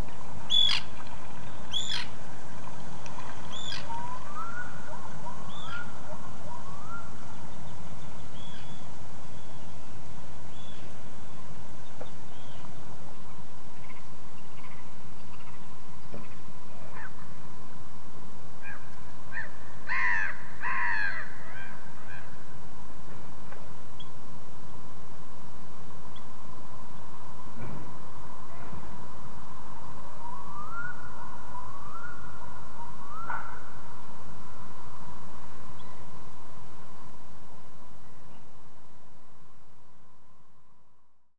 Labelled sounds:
Black-throated Loon (Gavia arctica)